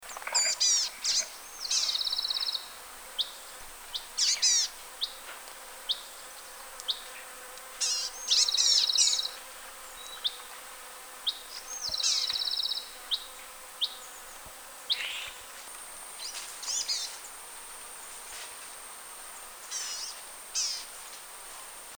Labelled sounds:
Blue-grey Gnatcatcher (Polioptila caerulea)
- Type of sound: call
- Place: Oaxaca, Teotitlan de Valle, Mexico
- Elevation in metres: 1800
- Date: 2015-03-29 11:07